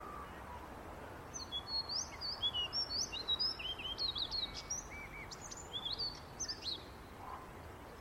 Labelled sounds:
Speckled Warbler (Pyrrholaemus sagittatus)
- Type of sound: song
- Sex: female
- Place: Wanniassa Hills Nature Reserve, Australian Capital Territory, Australia
- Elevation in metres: 700
- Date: 2015-10-31 08:00
- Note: A female calling conspicuously from a low (just under a metre), but unobstructed perch. Audio extracted from video of this bird calling